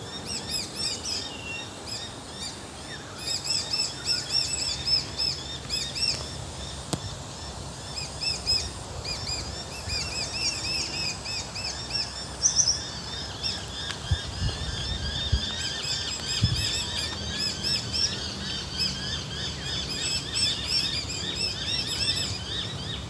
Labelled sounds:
White-throated Honeyeater (Melithreptus albogularis)
- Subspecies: inopinatus